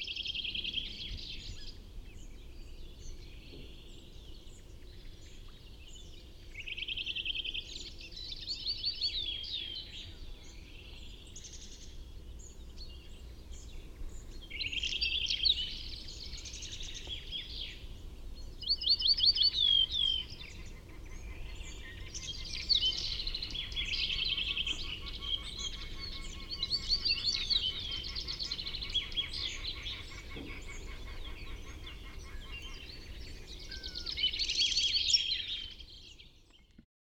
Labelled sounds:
Ortolan Bunting (Emberiza hortulana)
- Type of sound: song